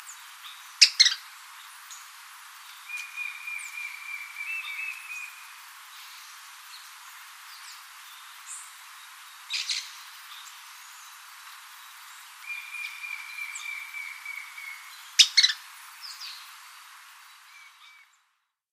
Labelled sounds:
Fork-tailed Tody-Tyrant (Hemitriccus furcatus)
- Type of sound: call
- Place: Hotel do Ype, Itatiaia National Park, Brazil
- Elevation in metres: 1300
- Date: 2016-08-28 17:00